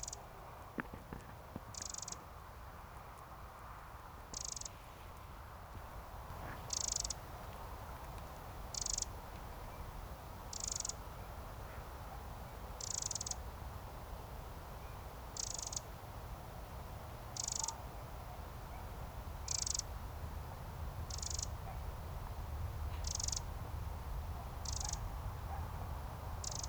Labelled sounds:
Eurasian Wren (Troglodytes troglodytes)
- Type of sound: alarm call